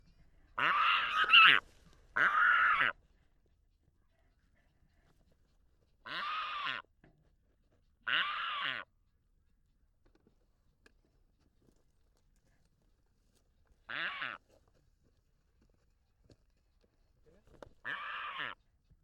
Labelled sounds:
Brown Pelican (Pelecanus occidentalis)
- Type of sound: alarm call
- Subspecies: californicus
- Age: nestling
- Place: Lázaro Cárdenas, Ahome, Sinaloa, Mexico
- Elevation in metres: 30
- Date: 2020-03-13 08:30
- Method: field recording, in the hand
- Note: wildtronics mono amplyfied Tascam Dr05, Audacity normalized -10db, aufilter During banding operation, the birds defend themself and make these calls